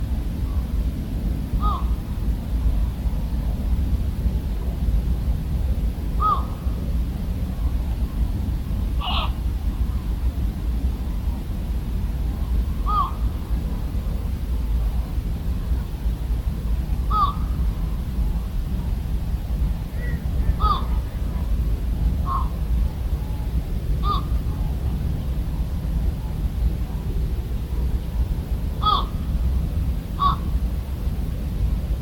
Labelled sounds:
Eurasian Bittern (Botaurus stellaris)
- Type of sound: flight call
- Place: Kaniža, Općina Bebrina, Brod-Posavina County, Croatia
- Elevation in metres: 80
- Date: 2024-01-22 17:30
- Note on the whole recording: normalized, the bird was circling above the fishpond in the dusk, another Bittern not far away. Clear night with moonlight